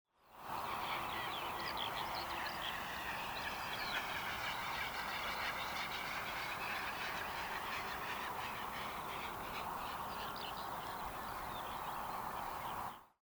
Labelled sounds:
Great Bustard (Otis tarda)
- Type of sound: flight call
- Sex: male
- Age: adult
- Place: Austria
- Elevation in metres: 160
- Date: 2020-02-12 15:00